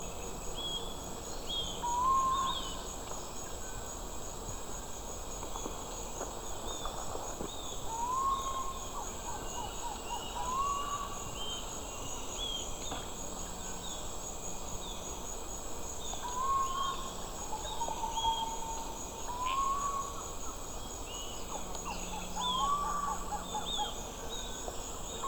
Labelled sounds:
Screaming Piha (Lipaugus vociferans)
- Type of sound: call
- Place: Presidente Figueiredo area, Amazonas, Brazil
- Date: 2006-07-18 09:30
- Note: ID certainty 100%. (Archiv. tape 392 side A track 8 seq. A)